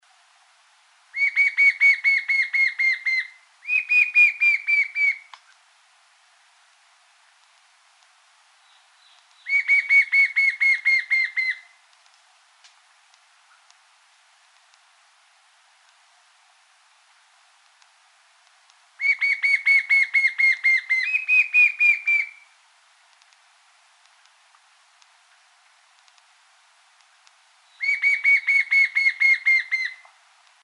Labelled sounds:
White-shouldered Fire-eye (Pyriglena leucoptera)
- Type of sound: song
- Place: Boa Nova, BA - dry forest, Brazil
- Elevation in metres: 650
- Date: 2004-09-15 00:00